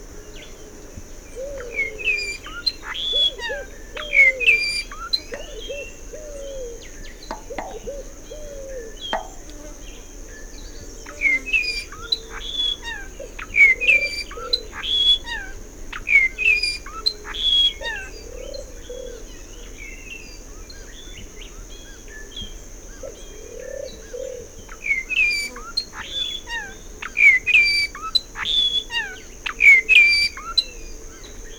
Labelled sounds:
Black Catbird (Melanoptila glabrirostris)
- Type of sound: song
- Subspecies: cozumelae
- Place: Cozumel Island, Mexico
- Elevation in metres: 10
- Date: 2007-08-15 07:30